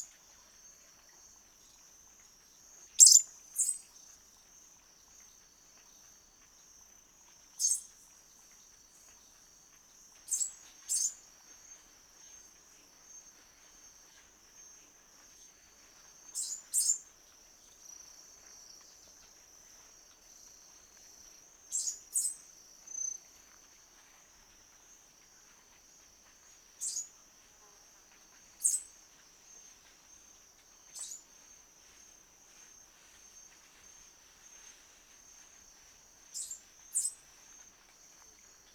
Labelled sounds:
Pirre Warbler (Basileuterus ignotus)
- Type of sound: call